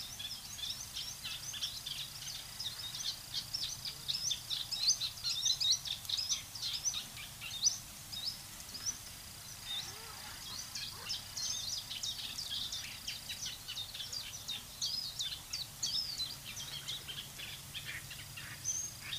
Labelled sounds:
African Reed Warbler (Acrocephalus baeticatus)
- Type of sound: song